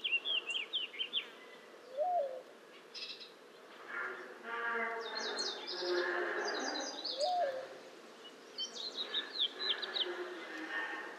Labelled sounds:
Mourning Dove (Zenaida macroura)
- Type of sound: nest coo